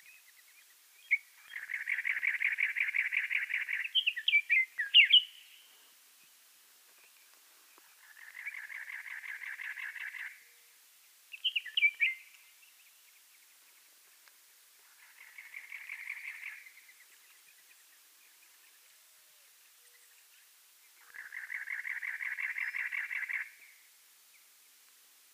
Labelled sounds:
Scott's Oriole (Icterus parisorum)